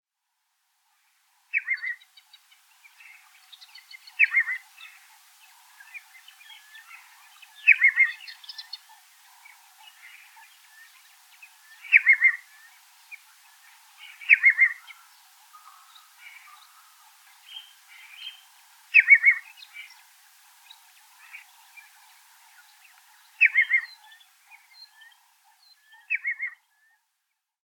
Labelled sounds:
Red-faced Mousebird (Urocolius indicus)
- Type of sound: call
- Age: adult
- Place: JB Marks Local Municipality (near Quest Mine), Southern DC, North West, South Africa
- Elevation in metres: 1400
- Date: 2021-06-22 08:00
- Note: Single bird calling from thorn tree